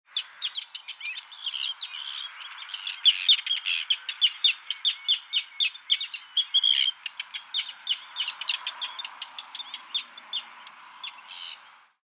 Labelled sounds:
Arctic Tern (Sterna paradisaea)
- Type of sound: call
- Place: Potter's Marsh, Anchorage, Alaska, United States
- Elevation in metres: 0
- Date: 2016-06-03 09:00